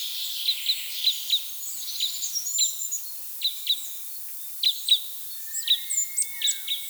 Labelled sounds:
Red Crossbill (Loxia curvirostra)
- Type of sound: flight call
- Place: Waldrand, Feldmark Nord, Hagenheim/Hofstetten, Landsberg am Lech, Oberbayern, Bayern, Germany
- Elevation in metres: 700
- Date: 2023-03-05 09:30